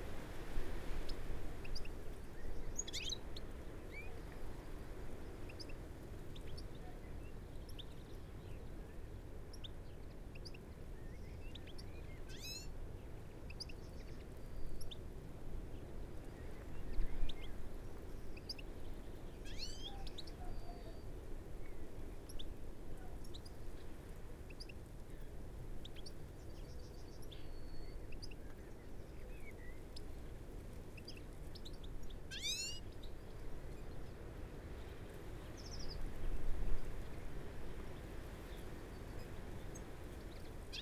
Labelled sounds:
European Goldfinch (Carduelis carduelis)
- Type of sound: song